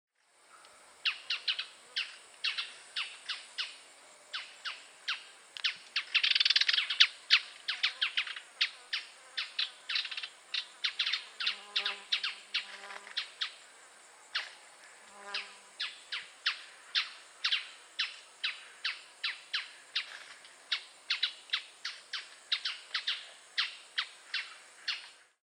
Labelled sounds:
Coraya Wren (Pheugopedius coraya)
- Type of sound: call
- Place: Mozeskreek area, W Suriname, Suriname
- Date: 2014-03-14 11:30